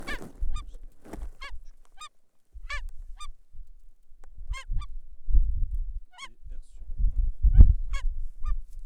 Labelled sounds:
Brown Skua (Stercorarius antarcticus)
- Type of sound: alarm call, call
- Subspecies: lonnbergi
- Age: adult
- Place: Mayes island, France
- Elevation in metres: 20
- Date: 2022-11-20 10:00
- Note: 2 adults with chicks during a nest check. Adults are making alarm calls